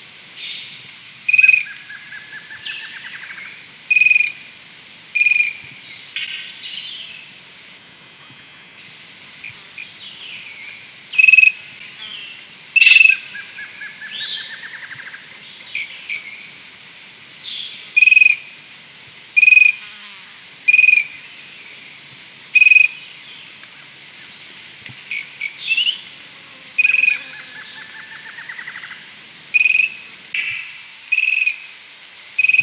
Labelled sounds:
Eared Pygmy Tyrant (Myiornis auricularis)
- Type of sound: song